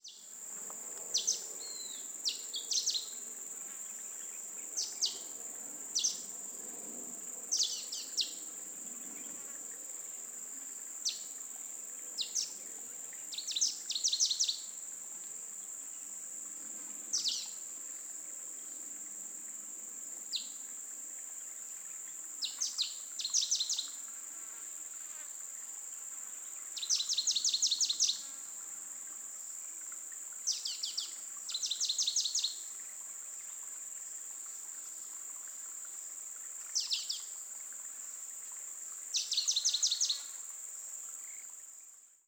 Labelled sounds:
Rufescent Prinia (Prinia rufescens)
- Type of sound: call
- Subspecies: extrema
- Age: adult
- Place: Hulu Langat District (near Hulu Langat), Selangor, Malaysia
- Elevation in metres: 380
- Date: 2023-12-28 12:30